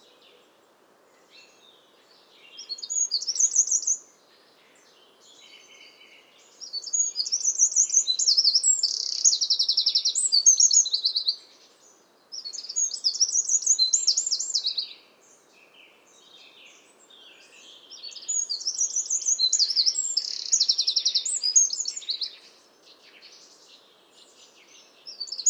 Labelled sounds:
Eurasian Wren (Troglodytes troglodytes)
- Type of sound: song
- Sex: male
- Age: adult
- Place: Valle del Liebana, Spain
- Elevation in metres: 800
- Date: 2024-03-12 13:30
- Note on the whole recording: Bird singing, perched on an oak branch